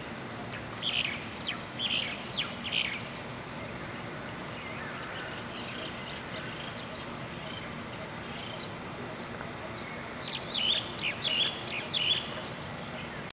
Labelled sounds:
Crested Myna (Acridotheres cristatellus)
- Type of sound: call